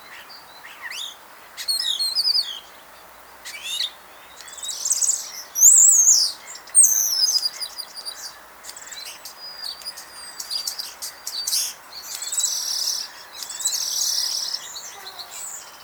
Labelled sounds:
Common Starling (Sturnus vulgaris)
- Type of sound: call, song
- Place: Villepreux, Yvelines, Île-de-France, France
- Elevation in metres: 80
- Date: 2020-03-18 06:30